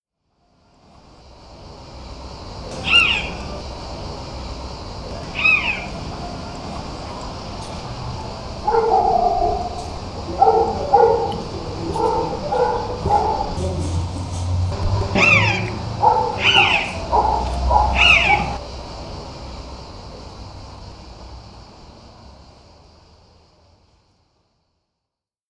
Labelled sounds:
Eurasian Jay (Garrulus glandarius)
- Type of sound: call, imitation
- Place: Bocchigliero, Provincia di Cosenza, Calabria, Italy
- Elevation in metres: 850
- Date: 2021-08-03 13:07
- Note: Eurasian Jay mimicry of Common Buzzard